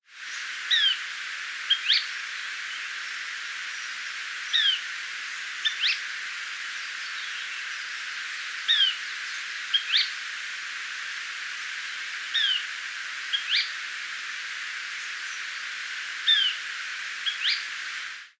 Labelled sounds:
Plain-crowned Spinetail (Synallaxis gujanensis)